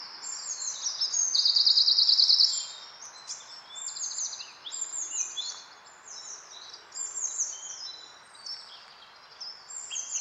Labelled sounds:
Eurasian Wren (Troglodytes troglodytes)
- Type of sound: song
- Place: Dommelplantsoen, Eindhoven, Noord-Brabant, Netherlands
- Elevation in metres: 20
- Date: 2024-02-28 10:00